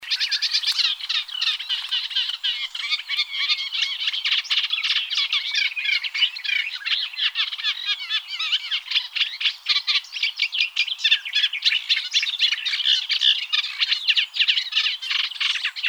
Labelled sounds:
Eurasian Reed Warbler (Acrocephalus scirpaceus)
- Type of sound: song
- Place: Fishers Green, Lea Valley Park, United Kingdom
- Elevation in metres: 20
- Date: 2016-05-08 08:07